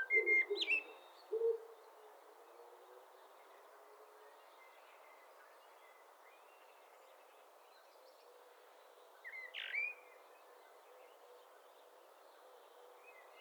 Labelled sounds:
Common Blackbird (Turdus merula)
- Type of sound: song